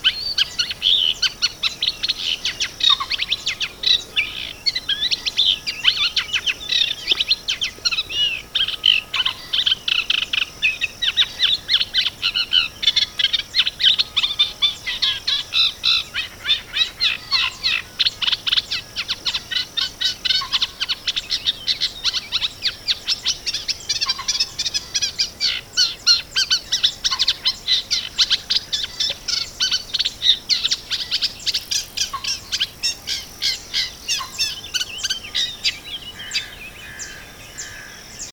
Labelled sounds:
Eurasian Reed Warbler (Acrocephalus scirpaceus)
- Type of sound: song